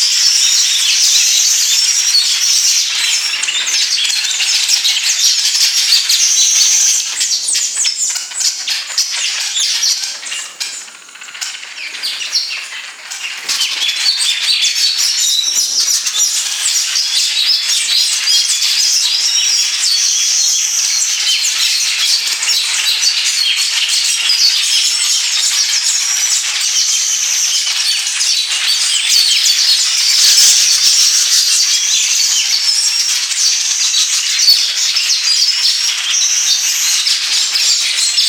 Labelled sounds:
Village Weaver (Ploceus cucullatus)
- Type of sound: call